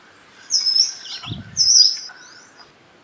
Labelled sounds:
Ochre-lored Flatbill (Tolmomyias flaviventris)
- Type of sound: song
- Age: adult
- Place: Maceió, Maceió, State of Alagoas, Brazil
- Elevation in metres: 60
- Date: 2022-01-08 5:37